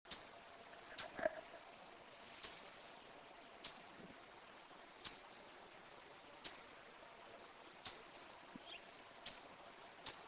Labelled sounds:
Blue Grosbeak (Passerina caerulea)
- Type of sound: call
- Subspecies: salicaria
- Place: Cache Creek Settling Basin, Yolo County, CA, United States
- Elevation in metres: 10
- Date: 2011-07-01 7:40